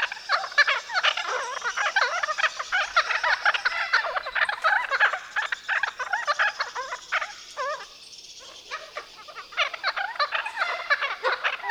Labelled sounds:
Maroon-fronted Parrot (Rhynchopsitta terrisi)
- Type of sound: call